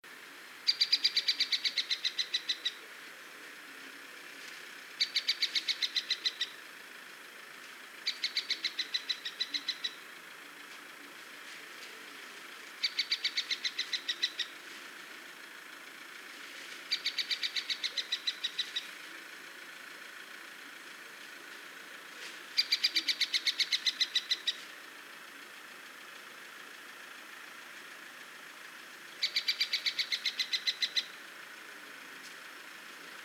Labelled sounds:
Middle Spotted Woodpecker (Dendrocoptes medius)
- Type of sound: alarm call, call
- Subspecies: medius
- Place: Warszawa (near Warsaw), Warszawa, Masovian Voivodeship, Poland
- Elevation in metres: 70
- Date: 2013-10-31 18:50
- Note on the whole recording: Bird scare by something, called over deep night from top of the tree, probably was "sleeping" there